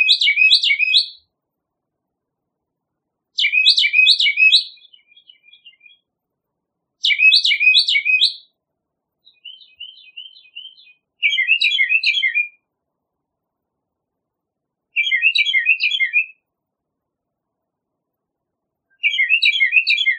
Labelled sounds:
Northern Mockingbird (Mimus polyglottos)
- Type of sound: call